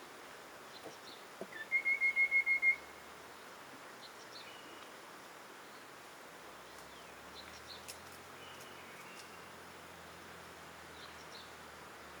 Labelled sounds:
Rufous-capped Babbler (Cyanoderma ruficeps)
- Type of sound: song
- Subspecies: praecognitum
- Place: Taiwan, Kaohsiung City
- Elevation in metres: 850
- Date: 2020-05-02 16:48